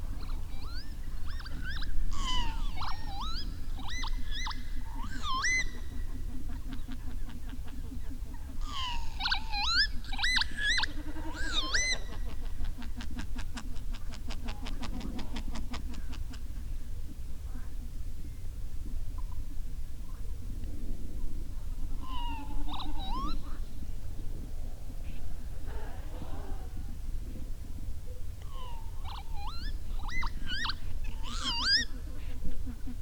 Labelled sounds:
Northern Lapwing (Vanellus vanellus)
- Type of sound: song